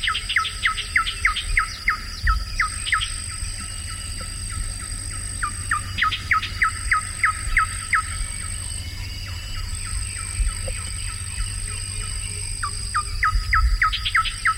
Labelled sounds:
Bold-striped Tit-Babbler (Mixornis bornensis)
- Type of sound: song